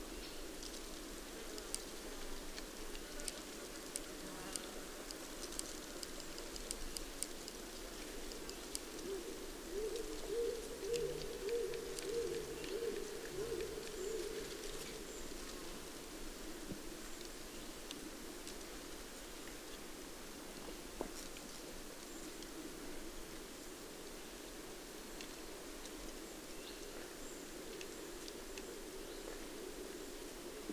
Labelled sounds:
Stock Dove (Columba oenas)
- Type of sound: song